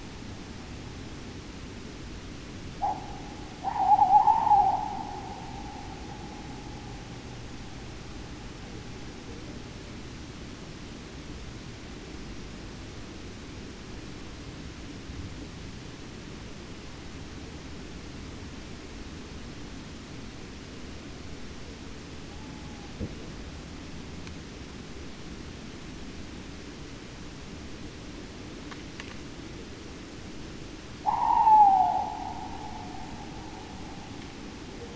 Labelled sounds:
Tawny Owl (Strix aluco)
- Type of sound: song